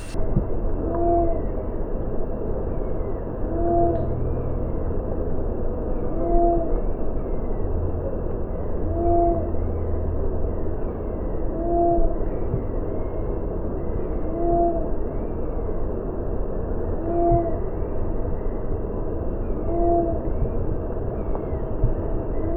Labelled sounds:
Grey-headed Dove (Leptotila plumbeiceps)
- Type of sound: song
- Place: Reserva la Florida, Tapijulapa, Tacotalpa, Tabasco, Mexico
- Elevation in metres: 70
- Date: 2024-04-07 10:46
- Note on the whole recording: i guess but it must be that, not a Blue ground dove